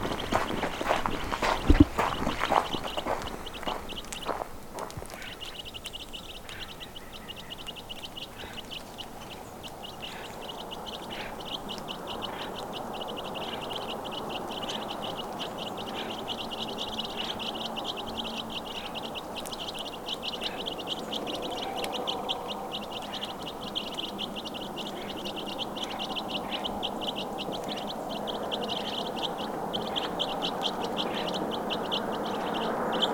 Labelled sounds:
Red Crossbill (Loxia curvirostra)
- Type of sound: flight call
- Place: Cypress Picnic Area, Mount Lemmon, Pima County, Arizona, United States
- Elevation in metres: 1800
- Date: 2018-02-14 08:34
- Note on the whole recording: Type 6 red crossbill flight calls made by a flock of about 20 crossbills as they were feeding on Chihuahua pines. Acorn woodpeckers, white-breasted nuthatch, and calls from juncos (either dark-eyed or yellow-eyed; both were in the area) are also audible. Equipment: Sony PCM-M10 recorder and a Sennheiser ME67 microphone. Edits to the file: trimmed and normalized to -3 dB